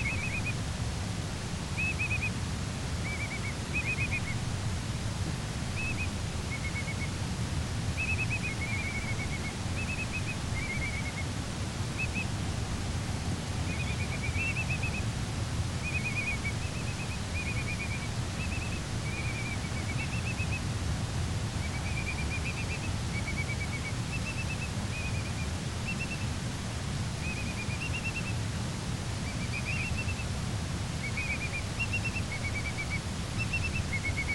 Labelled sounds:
Eurasian Whimbrel (Numenius phaeopus)
- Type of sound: nocturnal flight call